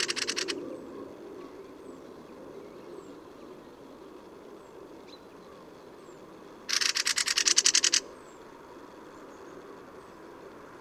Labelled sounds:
Mistle Thrush (Turdus viscivorus)
- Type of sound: call